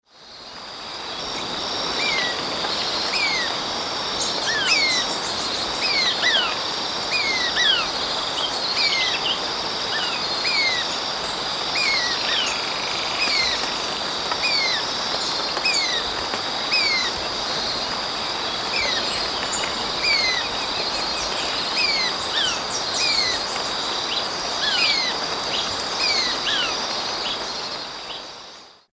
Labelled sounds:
Maranon Spinetail (Synallaxis maranonica)
- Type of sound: duet
- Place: Zamora-Chinchipe: Río Mayo, Ecuador
- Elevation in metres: 700